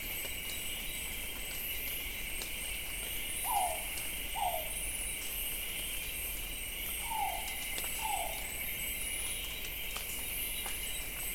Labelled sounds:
Papuan Boobook (Ninox theomacha)
- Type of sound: song